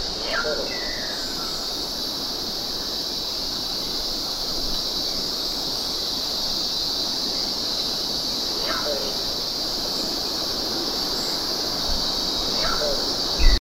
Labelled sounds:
Giant Coua (Coua gigas)
- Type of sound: song